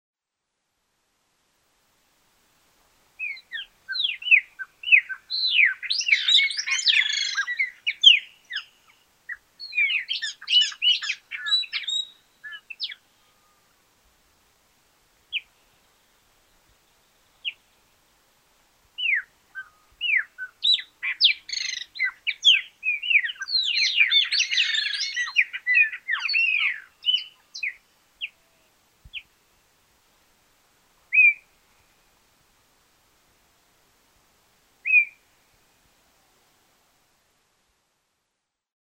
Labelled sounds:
Chopi Blackbird (Gnorimopsar chopi)
- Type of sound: song
- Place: Estancia Maria Concepcion (Ruta 72), Santo Tome, Virasoro, Corrientes, Argentina